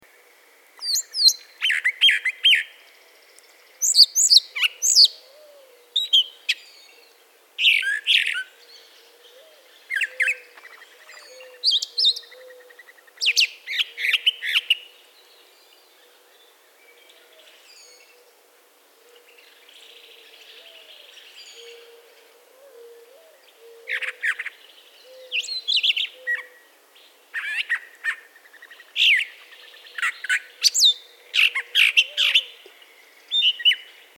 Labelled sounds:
Brown Thrasher (Toxostoma rufum)
- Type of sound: song
- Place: Two Buttes SWA, Baca County, Colorado, United States
- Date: 2007-04-30 07:45